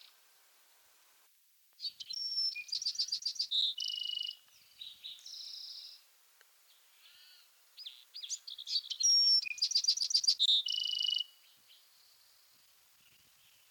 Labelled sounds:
Bewick's Wren (Thryomanes bewickii)
- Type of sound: song